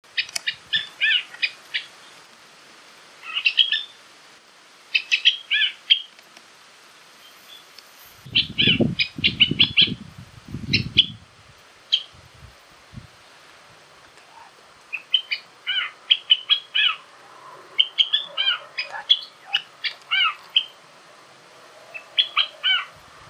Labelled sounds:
Rufous-sided Crake (Laterallus melanophaius)
- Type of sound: alarm call, song
- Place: Britânia, Goiás, Brazil
- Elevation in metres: 280
- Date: 2018-05-20 11:07